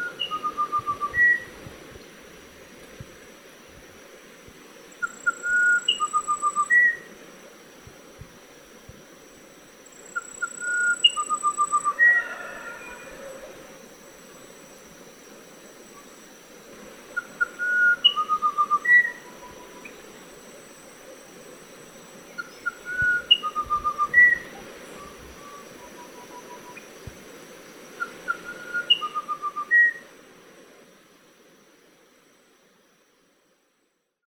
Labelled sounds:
Rufous-and-white Wren (Thryophilus rufalbus)